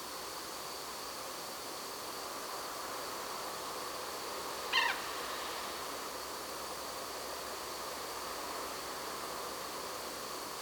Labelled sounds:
Common Crane (Grus grus)
- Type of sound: nocturnal flight call
- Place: Premià de Mar, Spain
- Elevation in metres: 0
- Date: 2021-10-23 04:00